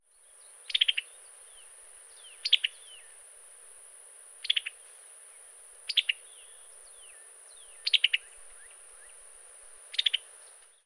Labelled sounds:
Summer Tanager (Piranga rubra)
- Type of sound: call
- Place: Welder Wildlife Refuge, San Patricio County, Texas, United States
- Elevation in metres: 12
- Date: 2008-05-29 18:35